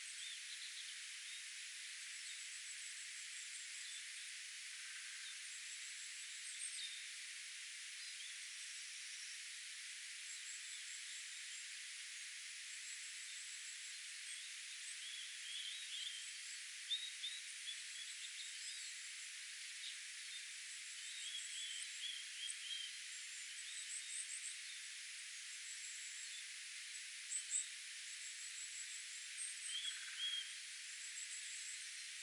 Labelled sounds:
Goldcrest (Regulus regulus)